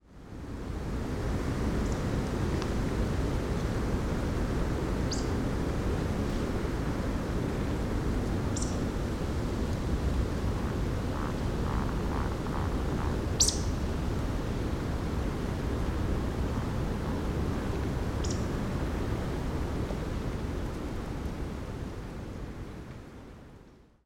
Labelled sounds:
Eurasian Woodcock (Scolopax rusticola)
- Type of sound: call, flight call, song, unusual
- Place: Arrondissement Brussel-Hoofdstad (near Watermael-Boitsfort), Brussels, Belgium
- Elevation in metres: 120
- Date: 2024-04-03 21:00